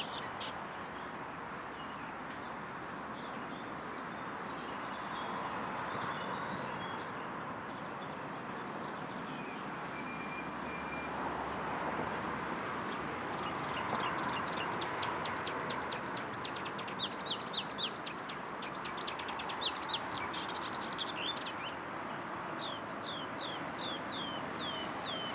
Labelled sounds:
Melodious Warbler (Hippolais polyglotta)
- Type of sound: song